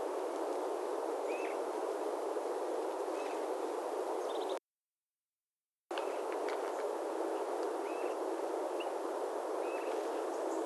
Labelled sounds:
Eurasian Bullfinch (Pyrrhula pyrrhula)
- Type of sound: begging call